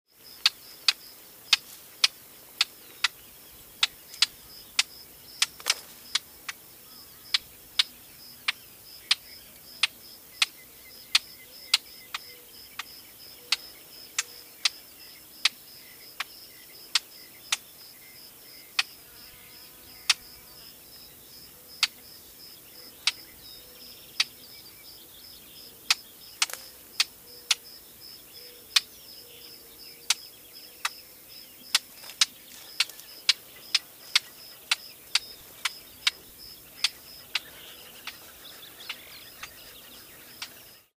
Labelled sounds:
Hooded Oriole (Icterus cucullatus)
- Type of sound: call
- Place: Proctor Valley Rd, San Diego County, California, United States
- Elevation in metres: 170
- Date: 2020-06-30 05:27